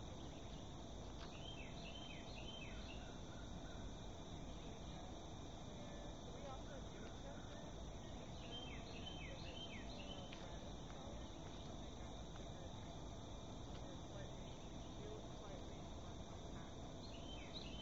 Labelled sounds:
Carolina Wren (Thryothorus ludovicianus)
- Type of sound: song